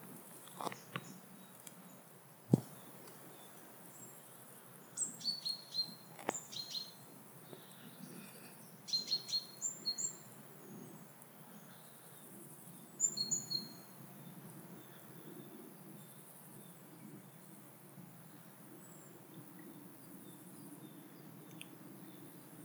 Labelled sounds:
Great Tit (Parus major)
- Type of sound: call
- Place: Bobingen / Schwettinger -in Bayern, Germany
- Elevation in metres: 516
- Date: 2021-09-07